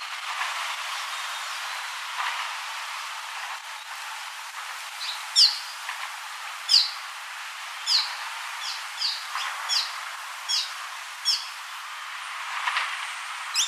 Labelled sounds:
Cave Swallow (Petrochelidon fulva)
- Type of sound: call